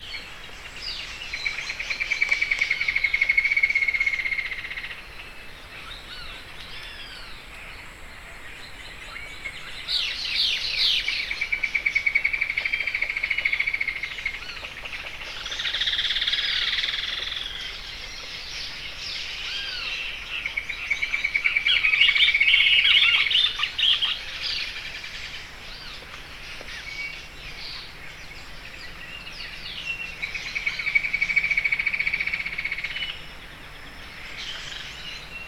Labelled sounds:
Plain-brown Woodcreeper (Dendrocincla fuliginosa)
- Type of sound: rattle
- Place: Finca Vuelta Larga, Sucre, Venezuela
- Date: 2003-07-28 16:45
- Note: ID certainty 70%. (Archiv. tape 173 side A track 5 seq. A)